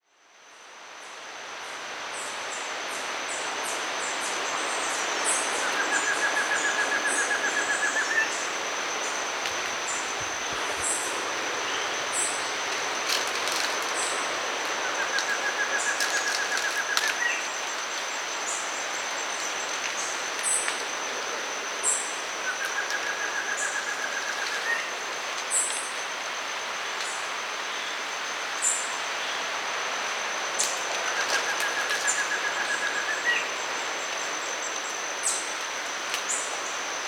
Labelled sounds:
Black-crowned Antshrike (Thamnophilus atrinucha)
- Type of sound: song
- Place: Reserva Natural San Pedro, Buenaventura, Valle del Cauca, Colombia
- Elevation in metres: 50
- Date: 2009-05-24 10:30